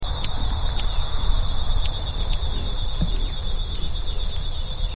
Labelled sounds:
Horned Sungem (Heliactin bilophus)
- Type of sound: song
- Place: Corrego Cristal, Cristalina, Goias, Brazil
- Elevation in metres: 1
- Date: 2009-07-29 16:20
- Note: Campo limpo -